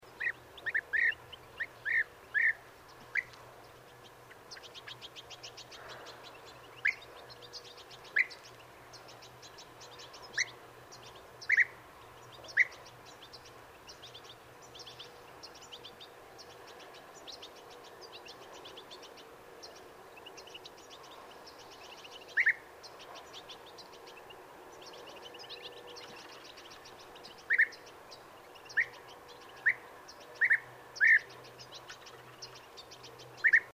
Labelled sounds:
European Bee-eater (Merops apiaster)
- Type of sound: call
- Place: Bellaguarda, Les Solanes, Les Garrigues, Catalunya, Spain
- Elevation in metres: 650
- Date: 2015-07-31 09:46